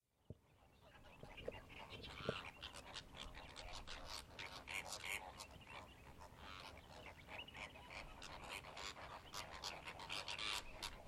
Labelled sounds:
Greater Flamingo (Phoenicopterus roseus)
- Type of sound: call
- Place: Al Wathba Wetland Reserve, United Arab Emirates
- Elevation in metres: 20
- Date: 2015-04-18 18:30
- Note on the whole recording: Birds feeding on artificially provided food by the main hide of this wetland reserve. Bird now breed most years at this site, their only regular breeding site in Arabia